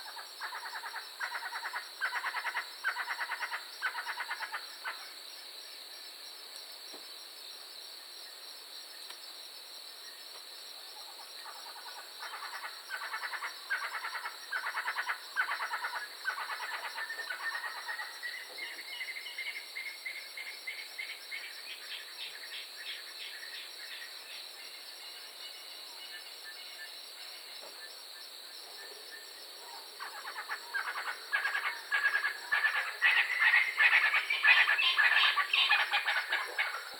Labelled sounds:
Hildebrandt's Spurfowl (Pternistis hildebrandti)